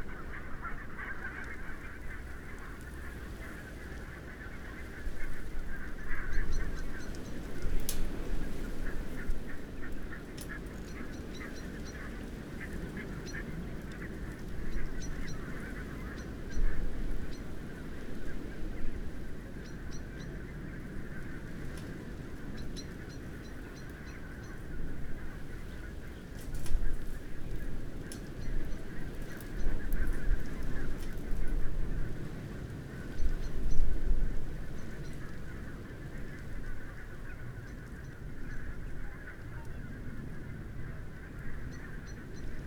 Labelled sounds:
Barnacle Goose (Branta leucopsis)